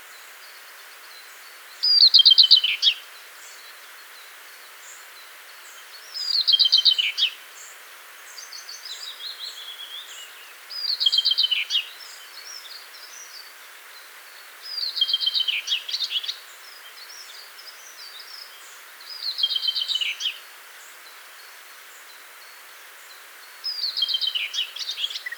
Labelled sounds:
Common Whitethroat (Curruca communis)